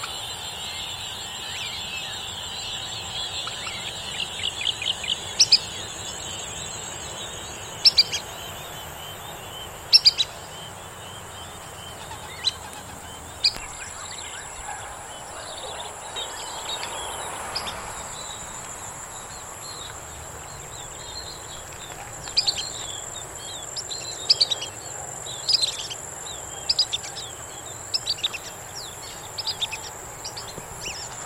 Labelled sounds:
Wandering Whistling Duck (Dendrocygna arcuata)